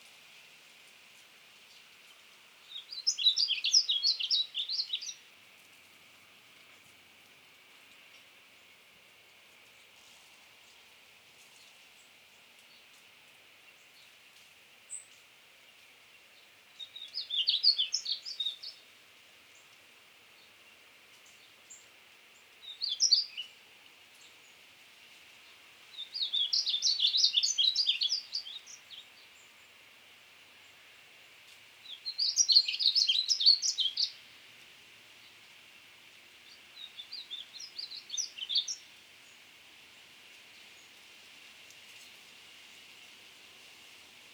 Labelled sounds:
Painted Bunting (Passerina ciris)